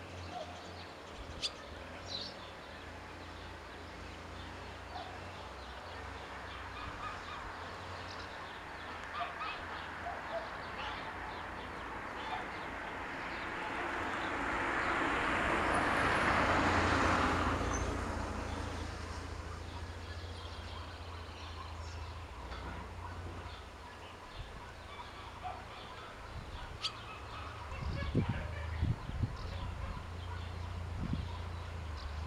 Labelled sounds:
Barn Swallow (Hirundo rustica)
- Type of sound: call